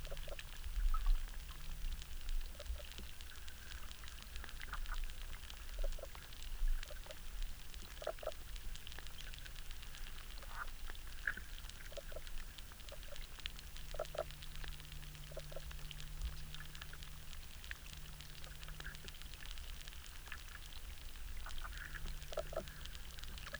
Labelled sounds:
Common Spadefoot (Pelobates fuscus)
- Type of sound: advertisement call